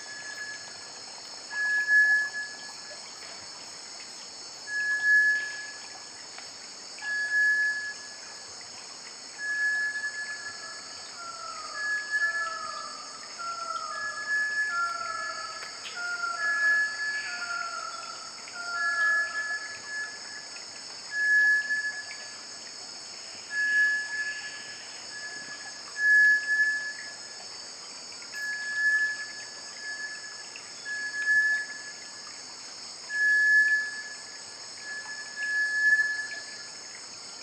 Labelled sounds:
Cinereous Tinamou (Crypturellus cinereus)
- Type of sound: song